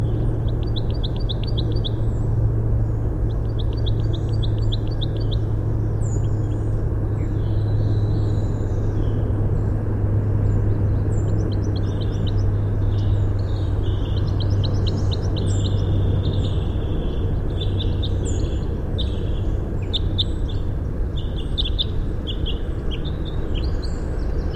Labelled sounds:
Red Crossbill (Loxia curvirostra)
- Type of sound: call, song
- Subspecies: stricklandi
- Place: Mex DF entrance Desierto de los Leones, Mexico
- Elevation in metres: 2900
- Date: 2017-01-11 07:30